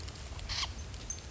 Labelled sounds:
Common Snipe (Gallinago gallinago)
- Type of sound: flight call
- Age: adult
- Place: Barragem do Roxo, Beja, Portugal
- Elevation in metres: 150
- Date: 2023-12-16 10:00